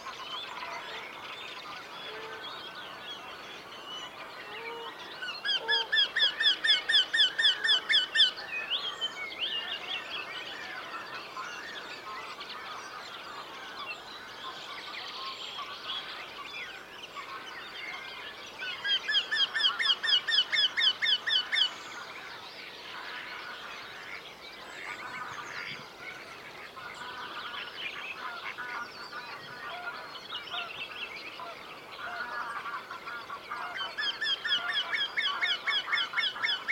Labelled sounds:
Eurasian Wryneck (Jynx torquilla)
- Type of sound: song